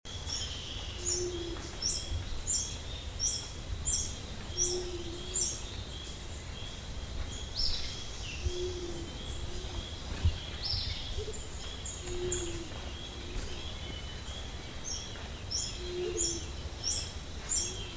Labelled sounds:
Streak-necked Flycatcher (Mionectes striaticollis)